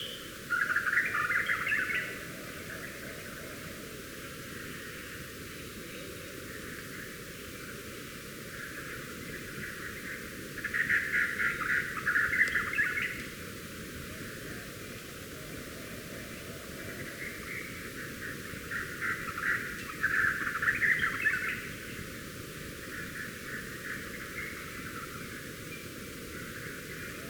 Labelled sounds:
Little Greenbul (Eurillas virens)